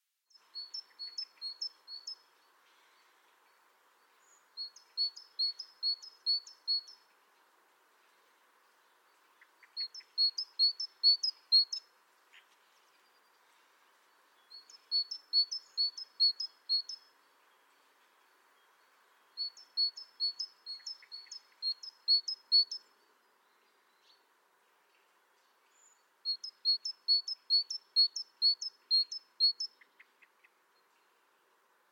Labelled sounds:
Great Tit (Parus major)
- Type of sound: call, song
- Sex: male
- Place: Hägendorf, Olten, Solothurn, Switzerland
- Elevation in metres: 500
- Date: 2016-12-26 10:32